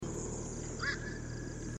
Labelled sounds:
Black-crowned Night Heron (Nycticorax nycticorax)
- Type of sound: flight call
- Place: Marabah, Ragal Almaa, Aseer Province, Saudi Arabia
- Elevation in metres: 340
- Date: 2022-08-20 19:00